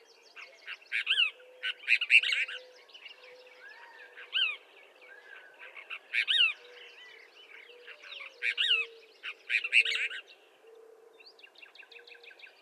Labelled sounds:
Cassin's Kingbird (Tyrannus vociferans)
- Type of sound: dawn song